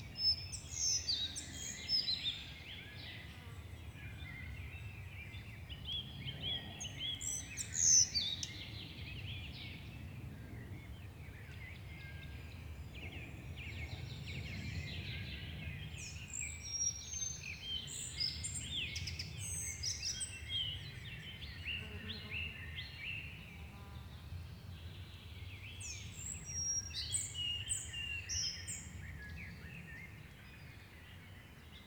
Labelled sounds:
Collared Flycatcher (Ficedula albicollis)
- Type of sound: song